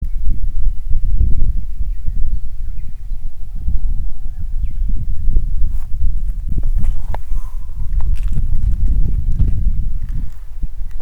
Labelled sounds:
Tawny Owl (Strix aluco)
- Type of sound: call, song
- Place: Alikovsky District, Chuvashia, Russian Federation
- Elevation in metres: 120
- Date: 2019-05-14 00:00
- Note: 4-5 sec